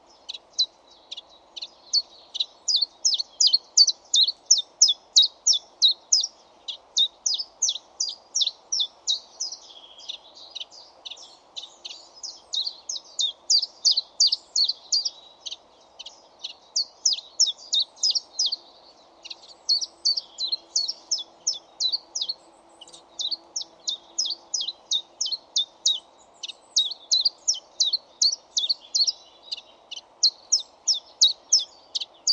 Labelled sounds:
Common Chiffchaff (Phylloscopus collybita)
- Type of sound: song